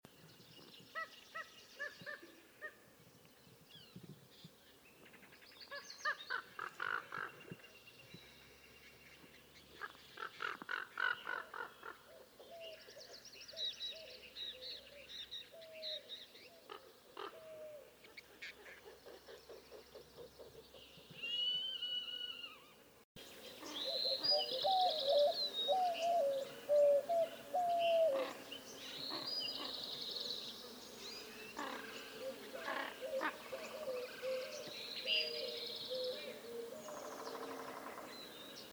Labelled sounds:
Northern Raven (Corvus corax)
- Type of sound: call
- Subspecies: sinuatus
- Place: Las Cienegas National Conservation Area (Empire Gulch), Pima County, Arizona, United States
- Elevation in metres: 1400
- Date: 2020-05-15 07:01